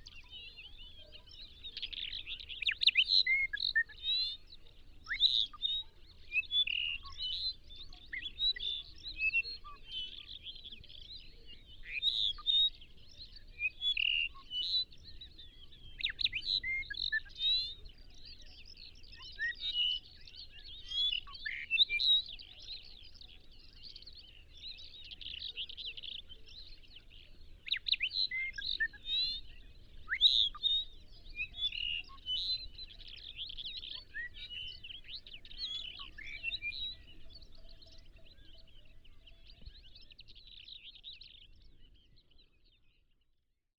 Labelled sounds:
Dupont's Lark (Chersophilus duponti)
- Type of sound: song